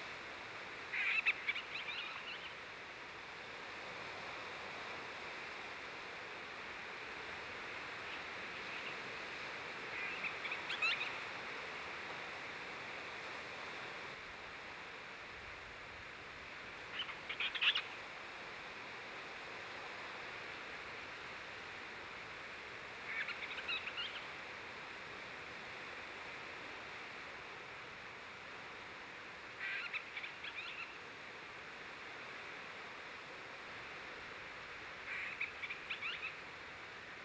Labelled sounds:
Band-rumped Storm Petrel (Hydrobates castro)
- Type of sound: song